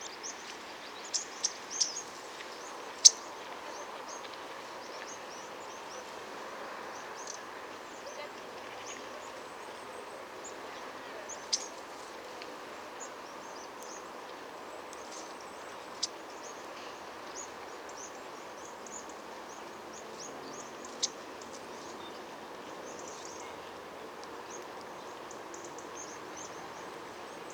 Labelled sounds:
Cetti's Warbler (Cettia cetti)
- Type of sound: call
- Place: Herblay, Val-d'Oise, Île-de-France, France
- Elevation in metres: 20
- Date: 2020-11-28 08:00